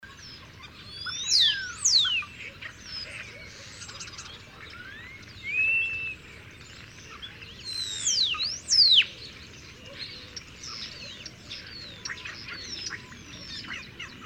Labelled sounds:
Common Starling (Sturnus vulgaris)
- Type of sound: call, song
- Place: Timoneda d'Alfés, Lleida, Catalonia, Spain
- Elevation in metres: 190
- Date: 2014-12-26 11:44
- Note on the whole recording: variety of calls from a small flock perched in a tall poplar